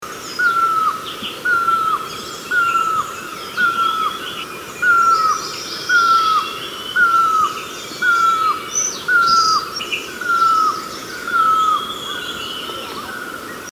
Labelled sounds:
Great Barbet (Psilopogon virens)
- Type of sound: call
- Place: Bompu Camp, Eaglenest, Arunachal Pradesh, India
- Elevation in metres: 1900
- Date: 2019-04-24 05:00